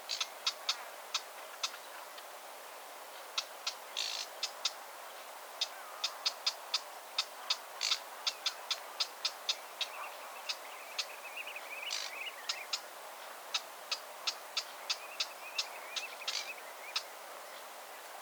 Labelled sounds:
African Reed Warbler (Acrocephalus baeticatus)
- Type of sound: call